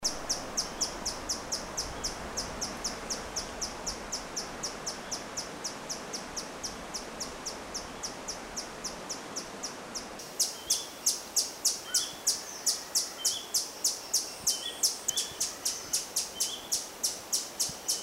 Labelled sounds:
Rufous-tailed Hummingbird (Amazilia tzacatl)
- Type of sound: agitated call, call
- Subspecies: tzacatl
- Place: Cerro Azul, Birder's View Lodge, Panama
- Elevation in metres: 600
- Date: 2009-01-18
- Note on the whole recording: First third is natural recording, the last part is after playback of the same recording